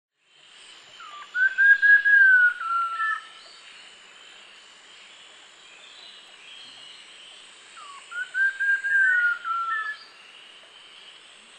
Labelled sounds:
Black-throated Wren-Babbler (Turdinus atrigularis)
- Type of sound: song
- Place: Kawag Danum, Sabah, Borneo, Malaysia
- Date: 2017-02-14 17:30